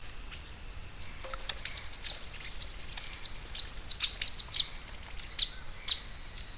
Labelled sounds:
Sharp-billed Treehunter (Heliobletus contaminatus)
- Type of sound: song
- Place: Algulhas Negras road, Rio de Janeiro, Brazil
- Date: 2004-07-31 06:00
- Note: ID certainty 90%. (Archiv. tape 328 side A track 45 seq. A)